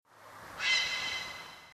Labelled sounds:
Grey Heron (Ardea cinerea)
- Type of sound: flight call
- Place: Praia Dona Ana (near Lagos), Faro, Portugal
- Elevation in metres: 0
- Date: 2019-08-27 07:15